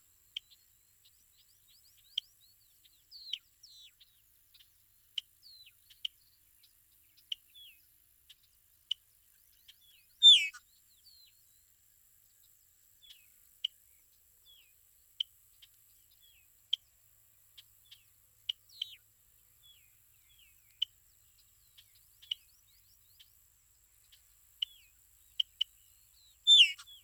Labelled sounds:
Red-winged Blackbird (Agelaius phoeniceus)